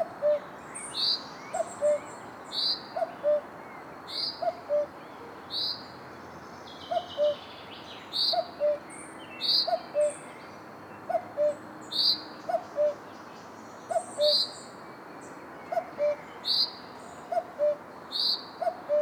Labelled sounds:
Common Cuckoo (Cuculus canorus)
- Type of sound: song